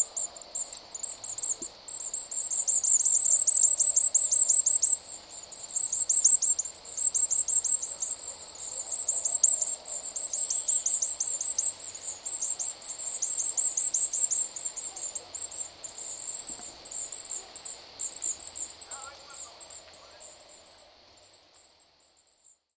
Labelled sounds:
Common Firecrest (Regulus ignicapilla)
- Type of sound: call